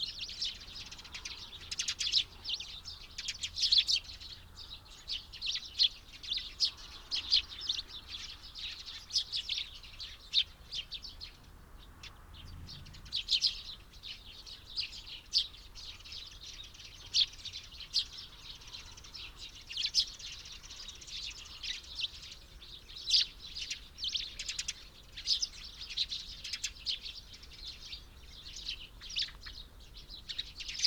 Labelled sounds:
Eurasian Tree Sparrow (Passer montanus)
- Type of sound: call